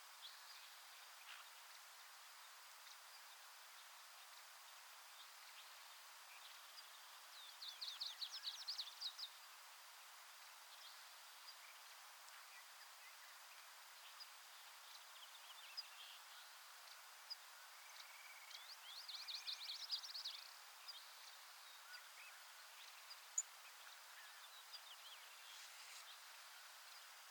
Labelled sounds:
Lark Sparrow (Chondestes grammacus)